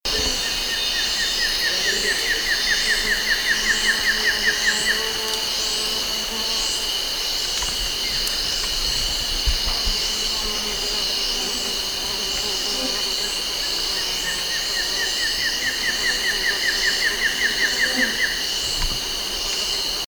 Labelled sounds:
Buff-throated Woodcreeper (Xiphorhynchus guttatus)
- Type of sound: call, song
- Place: Bolpebra, Nicolas Suarez, Pando Department, Bolivia
- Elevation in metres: 280
- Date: 2019-08-15 15:47